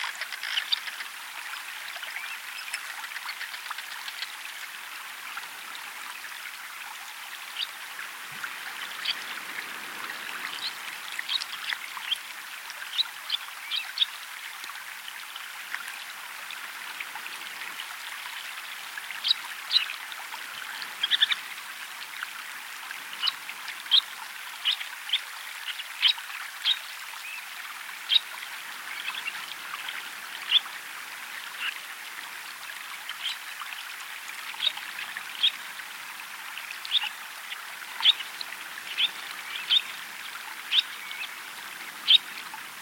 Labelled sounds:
Purple Sandpiper (Calidris maritima)
- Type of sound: call